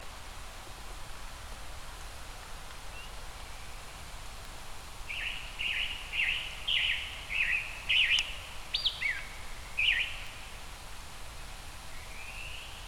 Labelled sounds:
Flame-colored Tanager (Piranga bidentata)
- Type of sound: song
- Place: Lagos de Montebello, Chiapas, Mexico
- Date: 2003-04-12 06:00
- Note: ID certainty 90%. (Archiv. tape 164 side B track 9 seq. A)